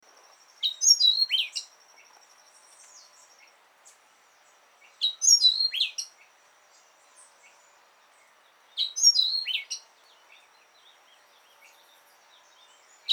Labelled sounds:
Orange-billed Nightingale-Thrush (Catharus aurantiirostris)
- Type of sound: song
- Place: Cali, Valle del Cauca, Colombia
- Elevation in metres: 1400
- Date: 2018-11-03 13:00